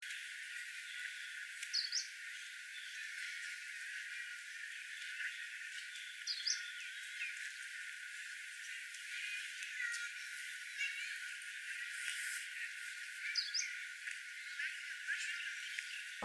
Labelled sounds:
Hume's Leaf Warbler (Phylloscopus humei)
- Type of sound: call
- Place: Tashkent, Tashkent Province, Uzbekistan
- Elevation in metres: 440
- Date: 2014-05-06 13:00